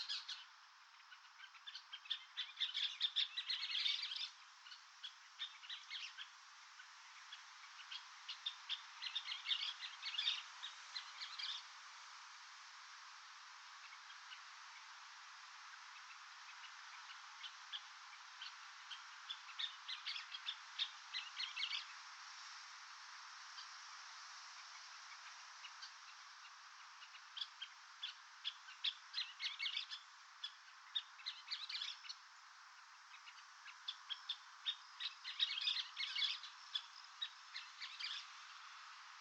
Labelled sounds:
Scissor-tailed Flycatcher (Tyrannus forficatus)
- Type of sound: call